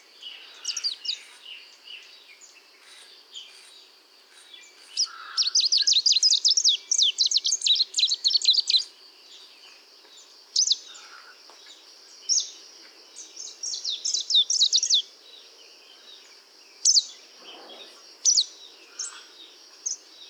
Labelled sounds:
Greenish Warbler (Phylloscopus trochiloides)